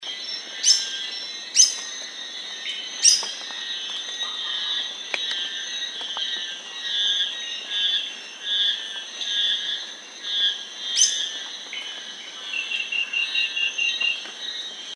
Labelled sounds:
Scaly-throated Leaftosser (Sclerurus guatemalensis)
- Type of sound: call
- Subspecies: salvini
- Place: Reserva Mangaloma, Pichincha, Ecuador
- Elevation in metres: 860
- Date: 2006-12-22 18:04